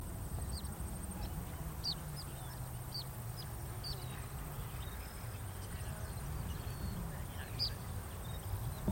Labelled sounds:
Wrybill (Anarhynchus frontalis)
- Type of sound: call, flight call
- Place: Robert Findlay Wildlife Reserve (near Miranda), New Zealand
- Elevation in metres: 0
- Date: 2020-01-19 12:00